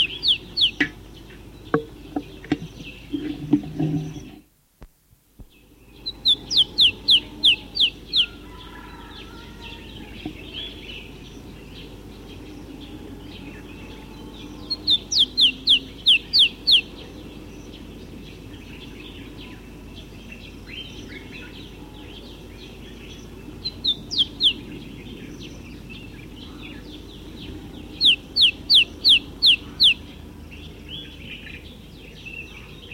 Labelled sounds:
Splendid Sunbird (Cinnyris coccinigastrus)
- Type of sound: song